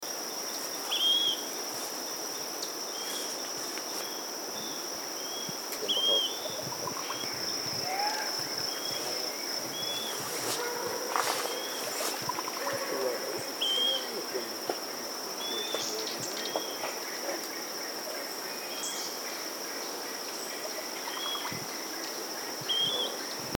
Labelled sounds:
Western Wood Pewee (Contopus sordidulus)
- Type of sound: call, song
- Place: Above San Antonio, Satipo, Junín, Peru
- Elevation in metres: 1600
- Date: 2013-10-03 16:59
- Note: 95%, ID by Dan Lane